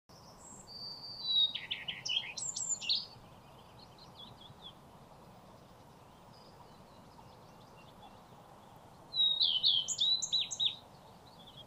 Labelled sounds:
Common Redstart (Phoenicurus phoenicurus)
- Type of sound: song
- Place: Brandenburg (near Spreenhagen), Brandenburg, Germany
- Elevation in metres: 40
- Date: 2017-04-09 06:45